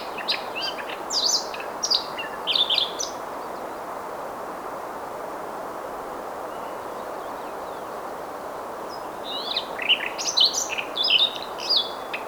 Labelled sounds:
Siberian Rubythroat (Calliope calliope)
- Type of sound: song